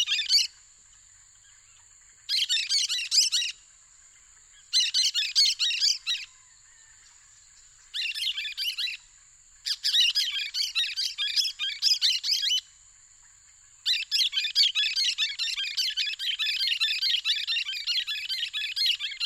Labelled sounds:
Orange-chinned Parakeet (Brotogeris jugularis)
- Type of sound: song